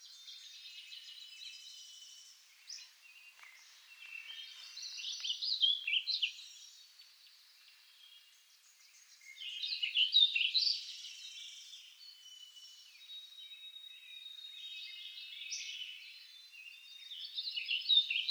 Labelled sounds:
Warbling Vireo (Vireo gilvus)
- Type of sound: song